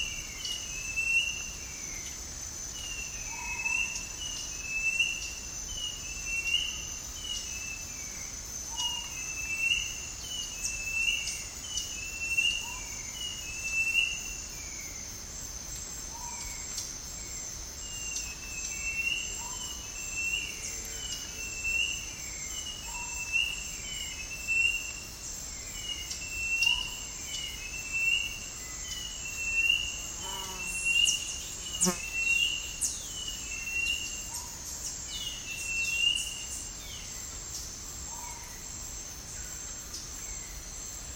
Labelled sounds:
Cinereous Mourner (Laniocera hypopyrra)
- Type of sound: song